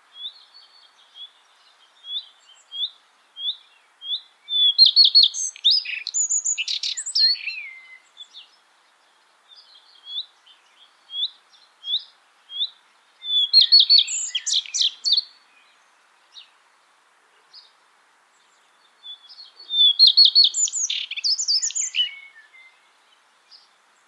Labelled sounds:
Common Redstart (Phoenicurus phoenicurus)